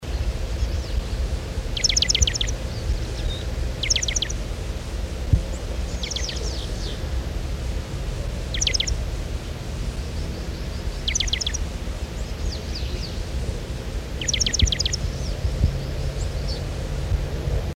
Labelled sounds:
Tumbes Sparrow (Rhynchospiza stolzmanni)
- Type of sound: song
- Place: Loja: 2 km SW Catamayo (La Toma), Ecuador
- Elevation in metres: 1250
- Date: 2003-03-24